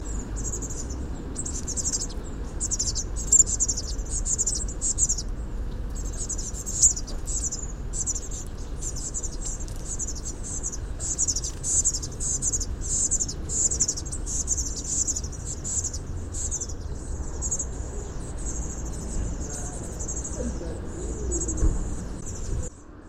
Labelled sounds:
American Bushtit (Psaltriparus minimus)
- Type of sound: call
- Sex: female, male
- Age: juvenile
- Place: Mx, Distrito Federal, Lomas de Bezares, Calle Colina, Mexico
- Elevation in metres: 2400
- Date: 2015-07-12 13:30
- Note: wildtronics y Dr05